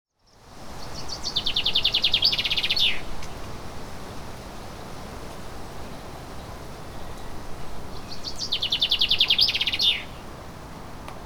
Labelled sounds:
Common Chaffinch (Fringilla coelebs)
- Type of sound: song, wind in the trees
- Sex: male
- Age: adult
- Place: La Limouzinière, Loire-Atlantique, Pays de la Loire, France
- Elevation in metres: 30
- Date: 2020-04-14 19:30
- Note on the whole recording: In apple tree on edge of garden. Some wind noise in the background